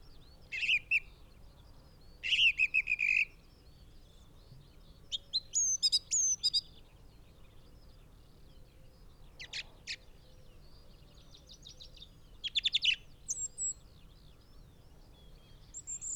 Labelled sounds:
Song Thrush (Turdus philomelos)
- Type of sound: song